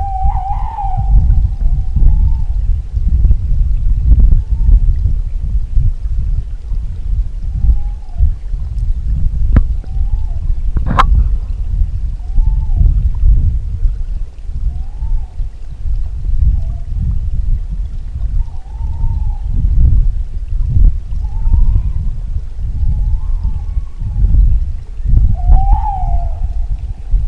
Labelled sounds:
Tawny Owl (Strix aluco)